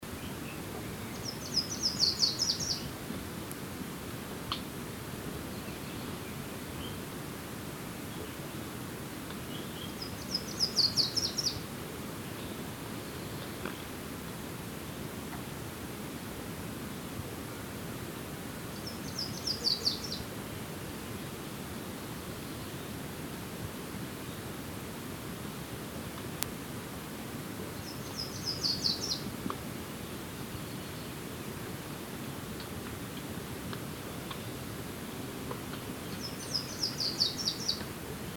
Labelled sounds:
Slate-throated Whitestart (Myioborus miniatus)
- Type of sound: song
- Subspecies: verticalis
- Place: Zamora-Chinchipe: Chinapinza at 1700 m, Ecuador
- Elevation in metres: 1700
- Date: 1990-09-11